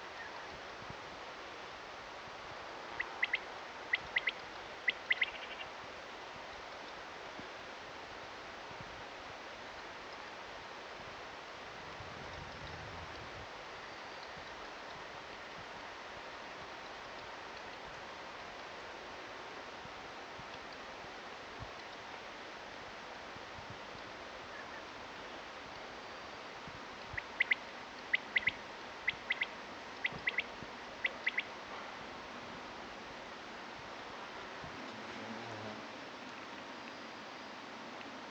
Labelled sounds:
Common Quail (Coturnix coturnix)
- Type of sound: song